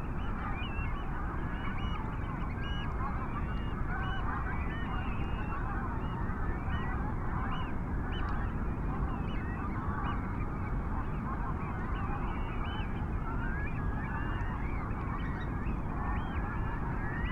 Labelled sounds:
Pink-footed Goose (Anser brachyrhynchus)